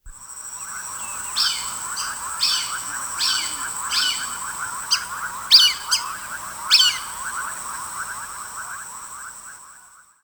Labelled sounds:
Black-bellied Whistling Duck (Dendrocygna autumnalis)
- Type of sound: flight call
- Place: Caño Orosi, Finca Candalayes, Vereda Candalayes, Trinidad, Casanare, Colombia
- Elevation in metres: 180
- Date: 2012-07-13 08:15
- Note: sabana.Reference:OHMJPLFA037